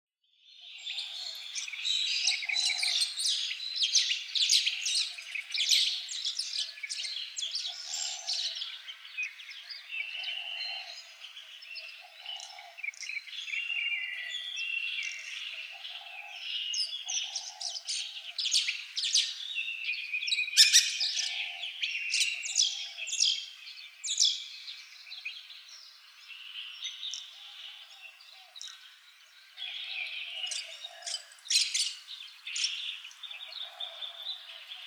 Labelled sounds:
Red-billed Starling (Spodiopsar sericeus)
- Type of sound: call, song
- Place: Tianlin Community, Shanghai, China
- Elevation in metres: 10
- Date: 2021-03-31 07:30